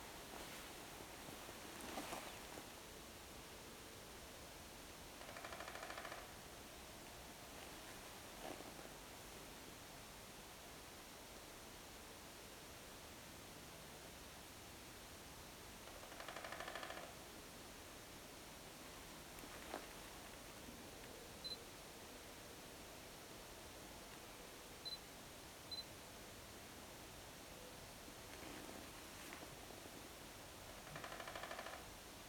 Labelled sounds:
Eurasian Three-toed Woodpecker (Picoides tridactylus)
- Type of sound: drumming